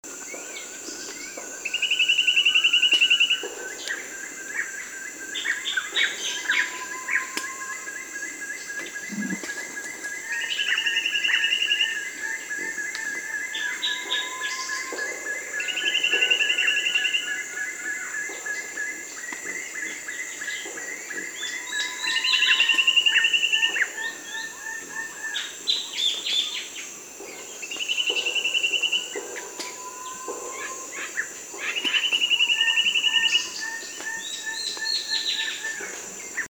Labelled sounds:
Trilling Gnatwren (Ramphocaenus melanurus)
- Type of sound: song
- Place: Cristalino Jungle Lodge, MT, Brazil
- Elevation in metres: 260
- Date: 2003-04-06 07:45
- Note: Haffer trail - terra firme forest with bamboo